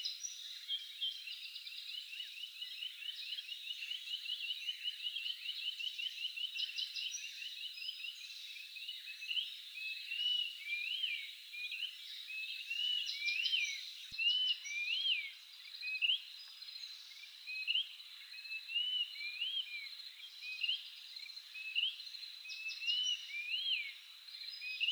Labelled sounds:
Greater Pewee (Contopus pertinax)
- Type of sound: dawn song